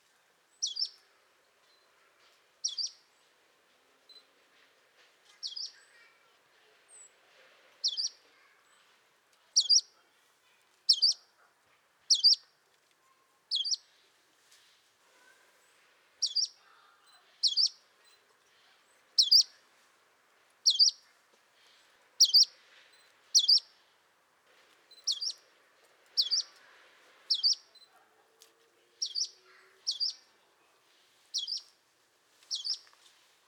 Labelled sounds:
Hume's Leaf Warbler (Phylloscopus humei)
- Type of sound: call
- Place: Geldermalsen, West Betuwe, Gelderland, Netherlands
- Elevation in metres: 10
- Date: 2020-11-29 15:01